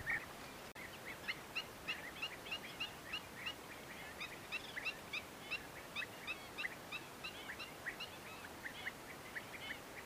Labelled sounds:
European Bee-eater (Merops apiaster)